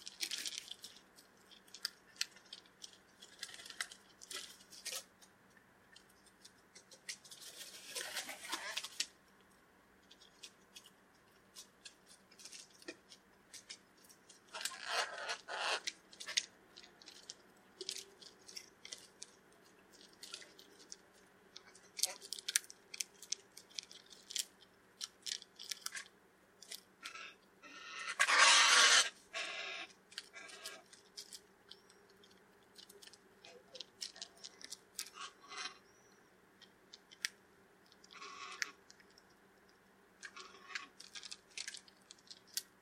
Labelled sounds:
Hooded Crow (Corvus cornix)
- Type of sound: subsong